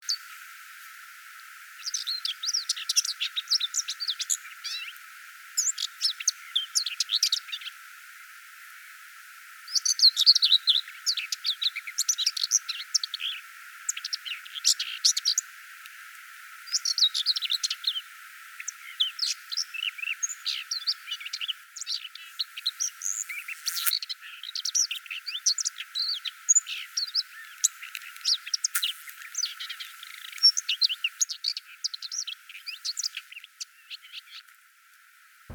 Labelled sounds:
Common Whitethroat (Curruca communis)
- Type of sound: song
- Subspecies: rubicola
- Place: Zhabagly, Tulkibas, South Kazakhstan, Kazakhstan
- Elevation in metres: 1900
- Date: 2014-05-14 09:30